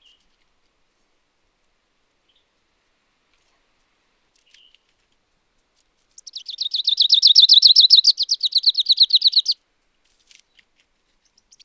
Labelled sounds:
Grace's Warbler (Setophaga graciae)
- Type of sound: song